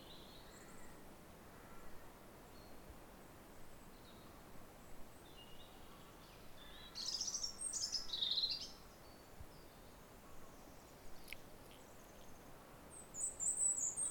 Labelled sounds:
European Robin (Erithacus rubecula)
- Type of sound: song